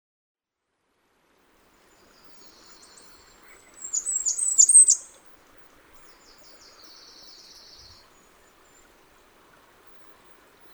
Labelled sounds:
Blackburnian Warbler (Setophaga fusca)
- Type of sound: song
- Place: Day Creek Campground, Pocohantas Co., West Virginia, United States
- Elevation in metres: 1011
- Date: 2010-05-03 13:00